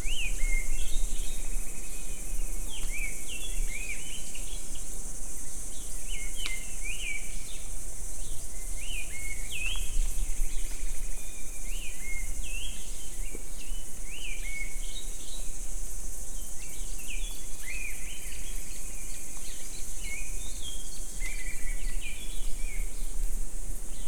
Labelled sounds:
Great Thrush (Turdus fuscater)
- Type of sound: song